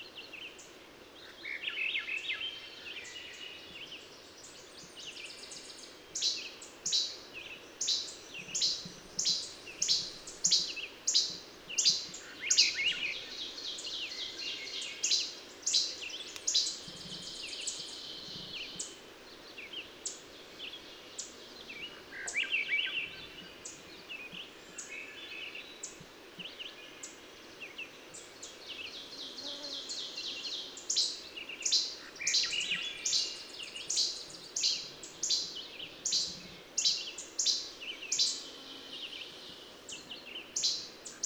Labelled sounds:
Least Flycatcher (Empidonax minimus)
- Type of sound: song